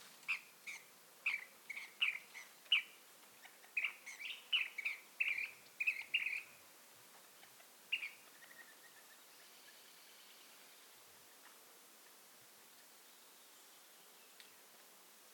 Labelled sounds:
Ash-throated Flycatcher (Myiarchus cinerascens)
- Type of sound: call